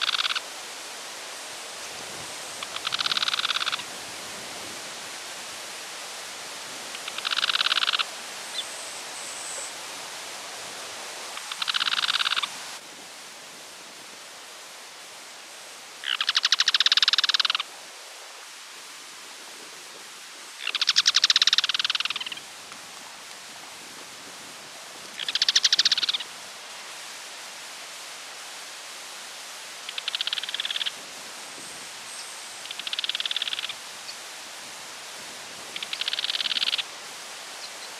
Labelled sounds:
Yellow-chinned Spinetail (Certhiaxis cinnamomeus)